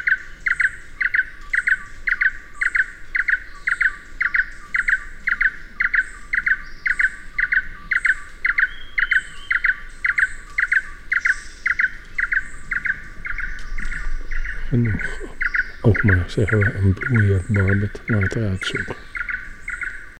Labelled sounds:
Blue-eared Barbet (Psilopogon duvaucelii)
- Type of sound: song